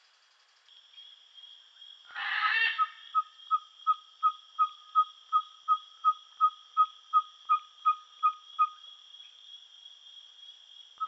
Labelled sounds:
Ferruginous Pygmy Owl (Glaucidium brasilianum)
- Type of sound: song